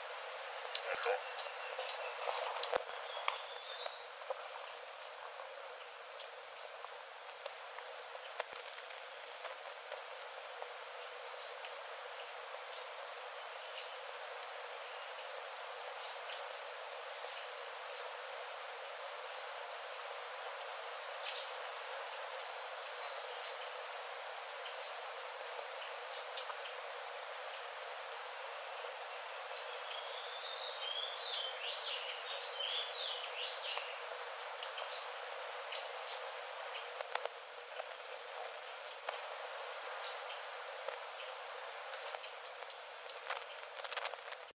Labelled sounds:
Ashy-throated Bush Tanager (Chlorospingus canigularis)
- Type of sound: call
- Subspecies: paulus
- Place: Pozo del Pato, Tumbes National Reserve, Tumbes dept., Peru
- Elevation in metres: 750
- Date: 2009-06-14 12:05
- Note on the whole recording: Natural vocalizations from two birds perched about 5m up in midstory of semi-humid forest on ridge